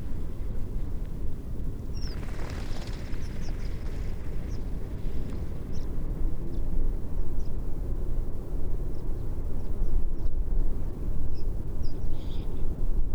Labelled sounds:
Horned Lark (Eremophila alpestris)
- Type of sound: flight call
- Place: Oostvoorne, Voorne aan Zee, Zuid-Holland, Netherlands
- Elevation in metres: 10
- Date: 2024-01-13 09:30
- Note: Flock taking flight